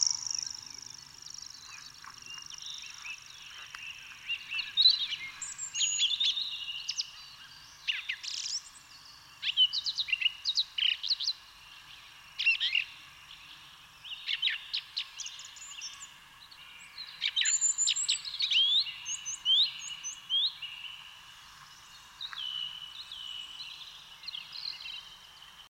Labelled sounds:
Song Thrush (Turdus philomelos)
- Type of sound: song